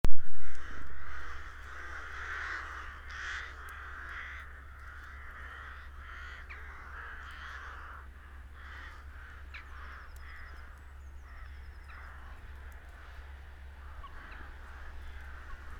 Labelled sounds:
Rook (Corvus frugilegus)
- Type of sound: call, flight call
- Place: Ryedale District (near West Heslerton), North Yorkshire, England, United Kingdom
- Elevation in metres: 170
- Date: 2017-01-18 09:22